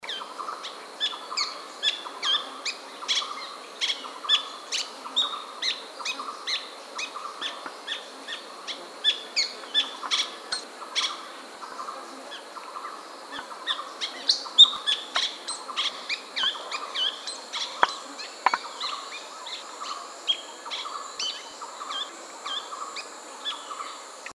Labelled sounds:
Ashy Drongo (Dicrurus leucophaeus)
- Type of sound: call
- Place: east of Ho Tuyen Lam Lake, Dalat Plateau, Lam Ha District, Lâm Đồng, Vietnam
- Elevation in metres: 1500
- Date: 2014-03-04 15:10
- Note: Same birds (one of a pair) as on XC175748